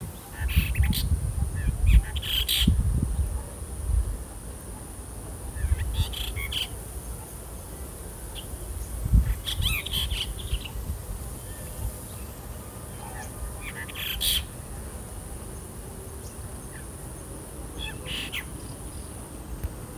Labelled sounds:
Brahminy Starling (Sturnia pagodarum)
- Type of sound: call, song
- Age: adult
- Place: Thailavaram, Kanchipuram, Tamil Nadu, India
- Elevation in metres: 50
- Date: 2018-01-30 17:00